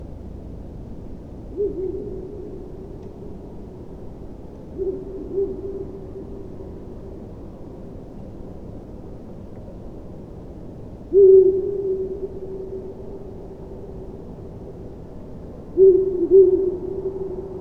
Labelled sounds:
Ural Owl (Strix uralensis)
- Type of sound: song
- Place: Rörsby, Uppsala, Uppsala län, Sweden
- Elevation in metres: 30
- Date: 2021-03-01 01:56